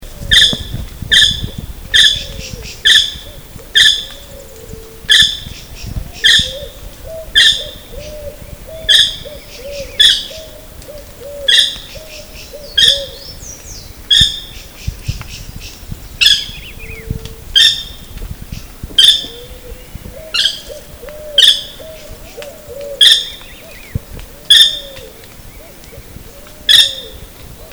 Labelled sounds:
Blackish Rail (Pardirallus nigricans)
- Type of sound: call
- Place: Pirajuí, Pirajuí, São Paulo, Brazil
- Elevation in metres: 460
- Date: 2015-06-28 07:05